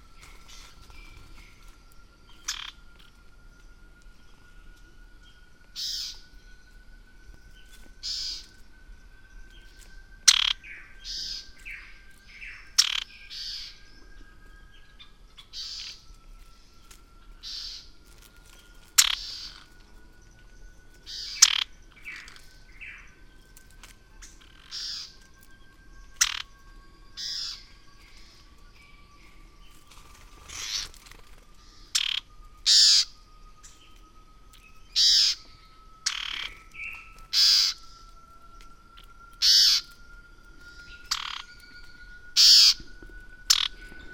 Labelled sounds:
Bahia Spinetail (Synallaxis cinerea)